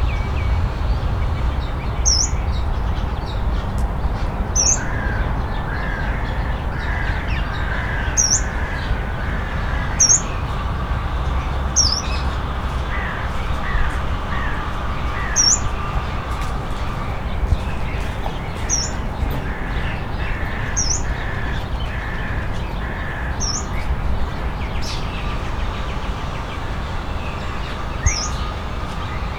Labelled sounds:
Yellow-browed Warbler (Phylloscopus inornatus)
- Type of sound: call